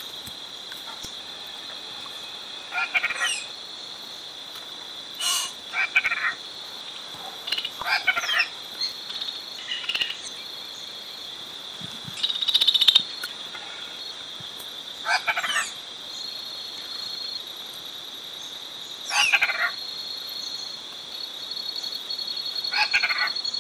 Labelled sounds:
Squirrel Cuckoo (Piaya cayana)
- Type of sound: call